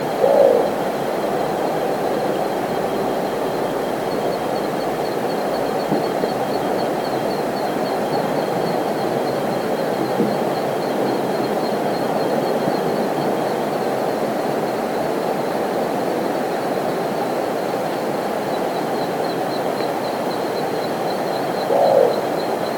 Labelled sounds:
Rusty-barred Owl (Strix hylophila)
- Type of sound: call
- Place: Parque Nacional da Serra do Itajaí, Botuverá, Santa Catarina, Brazil
- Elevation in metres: 340
- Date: 2013-09-19 18:28